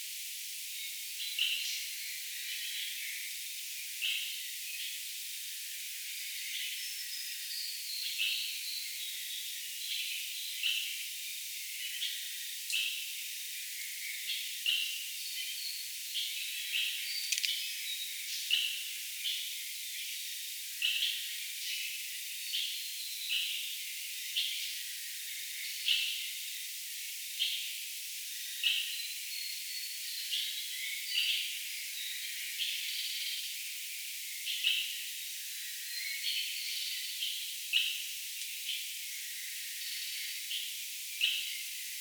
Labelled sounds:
Common Square-tailed Drongo (Dicrurus ludwigii)
- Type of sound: call